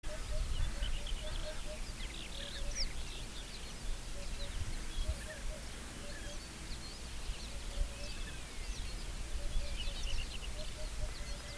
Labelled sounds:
Eurasian Hoopoe (Upupa epops)
- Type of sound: song
- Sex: male
- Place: Yrgyz District, Aktobe, Kazakhstan
- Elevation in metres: 120
- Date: 2014-05-17 04:30